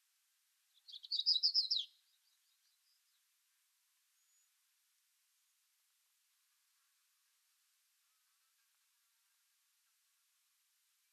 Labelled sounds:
Black-throated Grey Warbler (Setophaga nigrescens)